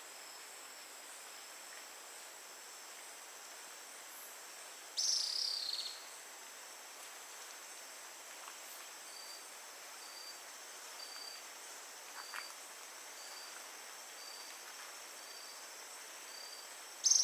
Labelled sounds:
Ecuadorian Tyrannulet (Phylloscartes gualaquizae)
- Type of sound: song